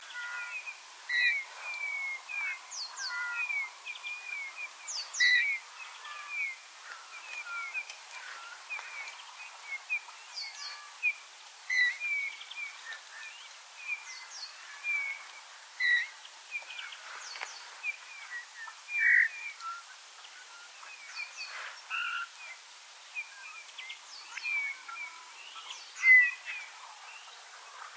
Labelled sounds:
Eurasian Bullfinch (Pyrrhula pyrrhula)
- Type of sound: call, song
- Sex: male
- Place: Straumsbukta SNI, Norway
- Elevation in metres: 10
- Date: 2018-03-15 13:30
- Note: Zoom F4 and Sennheiser ME62 in parabola